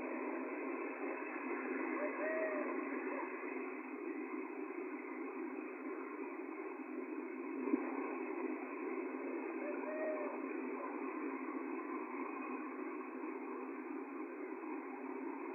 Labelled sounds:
Eurasian Collared Dove (Streptopelia decaocto)
- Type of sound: song